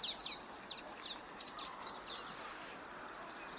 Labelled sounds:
Common Waxbill (Estrilda astrild)
- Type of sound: call
- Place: Estuário do Âncora, Caminha, Viana do Castelo, Portugal
- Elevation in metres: 0
- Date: 2022-08-05 09:09